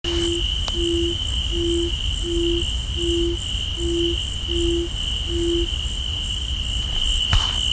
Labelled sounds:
Barred Buttonquail (Turnix suscitator)
- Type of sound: call
- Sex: female
- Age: adult
- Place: He Fei Shi, An Hui Sheng, China
- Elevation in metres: 70
- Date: 2019-07-06 23:30